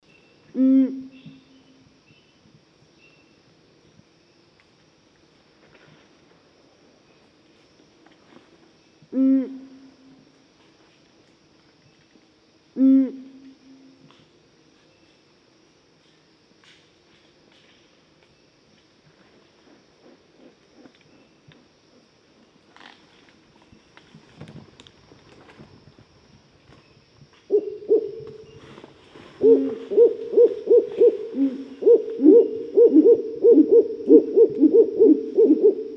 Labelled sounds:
Vermiculated Fishing Owl (Scotopelia bouvieri)
- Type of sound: duet, song
- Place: Kalwelwa (main forst), Northwestern Province, Zambia
- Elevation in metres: 1400
- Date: 2021-12-13